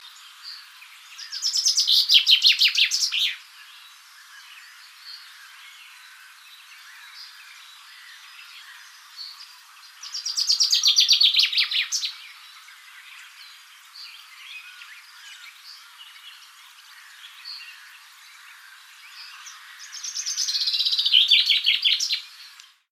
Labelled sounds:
Common Chaffinch (Fringilla coelebs)
- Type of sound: song
- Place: Ins, Erlach District, Canton of Bern, Switzerland
- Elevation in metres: 460
- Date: 2014-03-18 10:30